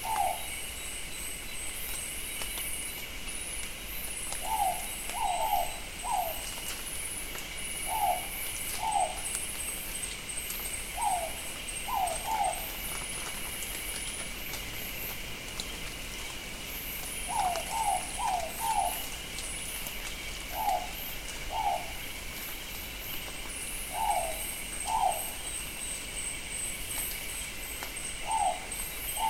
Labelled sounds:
Papuan Boobook (Ninox theomacha)
- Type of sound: song